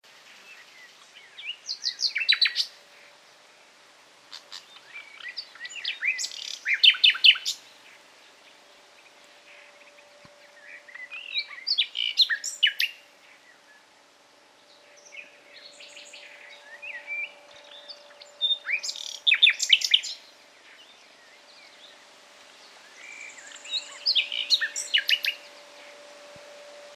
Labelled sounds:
Common Nightingale (Luscinia megarhynchos)
- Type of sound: song
- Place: Arable land S of Povljana, Croatia
- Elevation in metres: 10
- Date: 2022-05-24 10:23